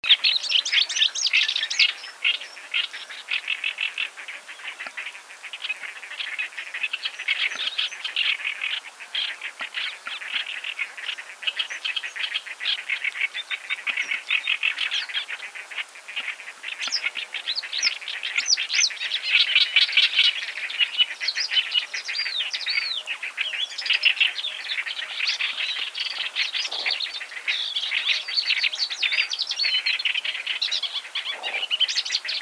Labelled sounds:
Paddyfield Warbler (Acrocephalus agricola)
- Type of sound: song
- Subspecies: agricola
- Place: Elsen Tasarkhai wetland, Tariat, Arkhangai, Mongolia
- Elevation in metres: 2100
- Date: 2017-06-02 06:36